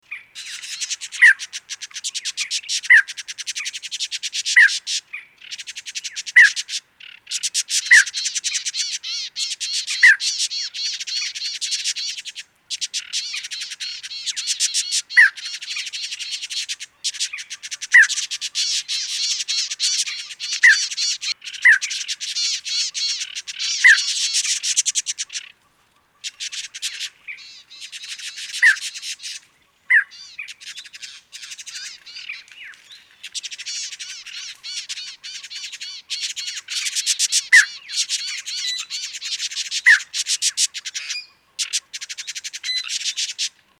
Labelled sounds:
African Grey Flycatcher (Melaenornis microrhynchus)
- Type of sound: call
- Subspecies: neumanni
- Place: Negele - Soda Road, 11 km west of Hudet, Ethiopia
- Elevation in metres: 850
- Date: 2015-01-05 09:50